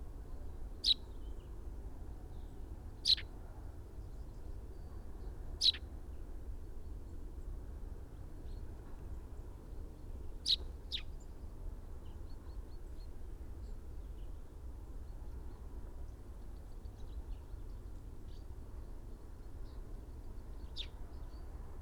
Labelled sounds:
Eurasian Tree Sparrow (Passer montanus)
- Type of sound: call